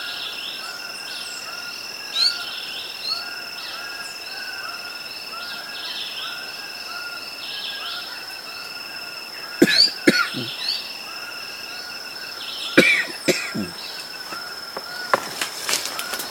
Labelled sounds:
Rufous-naped Greenlet (Pachysylvia semibrunnea)
- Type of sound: song